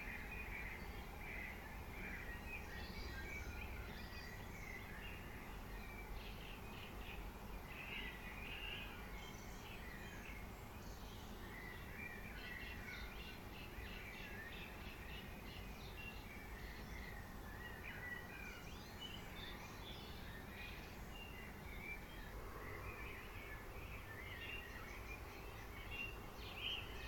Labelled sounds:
Song Thrush (Turdus philomelos)
- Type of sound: song